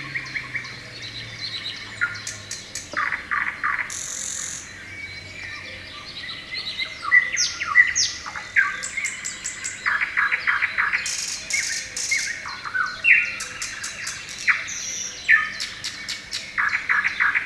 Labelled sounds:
Thrush Nightingale (Luscinia luscinia)
- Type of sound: song